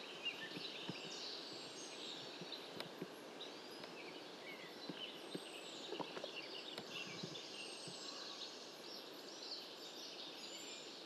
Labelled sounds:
Northern Raven (Corvus corax)
- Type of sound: call